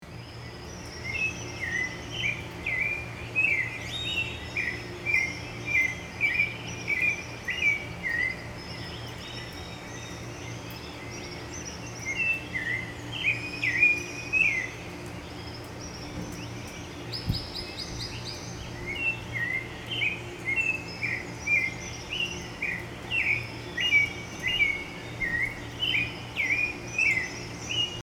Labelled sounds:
Clay-colored Thrush (Turdus grayi)
- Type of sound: song
- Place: Panama Panama City Coastline, Panama
- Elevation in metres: 10
- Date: 2013-03-19 05:15